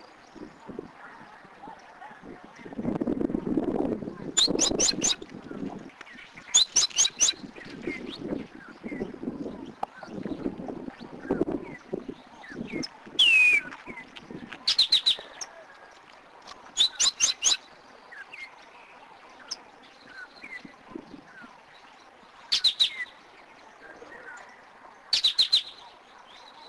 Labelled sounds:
Carib Grackle (Quiscalus lugubris)